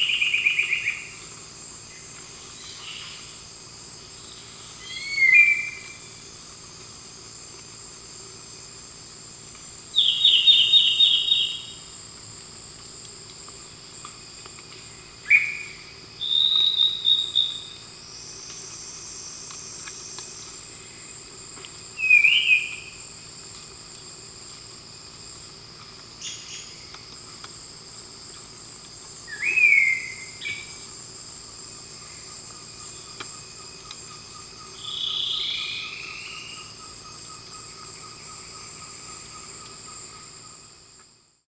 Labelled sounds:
Lawrence's Thrush (Turdus lawrencii)
- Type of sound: song